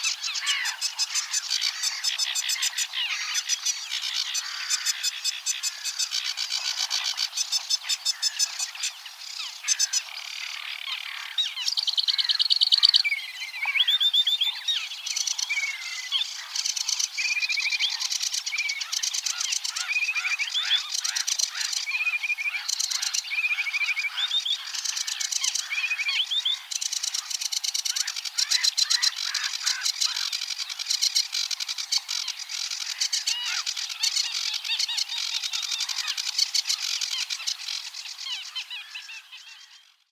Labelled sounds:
Sedge Warbler (Acrocephalus schoenobaenus)
- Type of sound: song